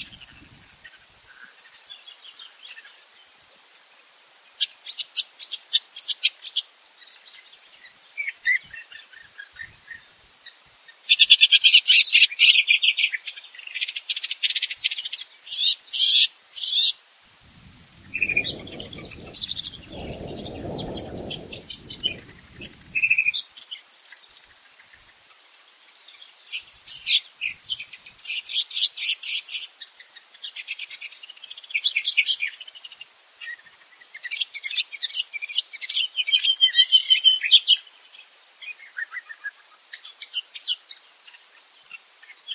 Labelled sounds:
Woodchat Shrike (Lanius senator)
- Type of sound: song
- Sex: male
- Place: Rekata, Dyulevo, Pazardzhik Province, Bulgaria
- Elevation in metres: 420
- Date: 2017-04-24 17:26